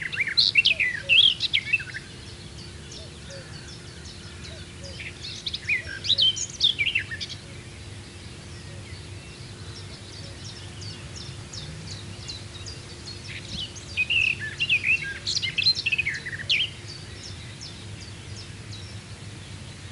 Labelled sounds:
Garden Warbler (Sylvia borin)
- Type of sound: song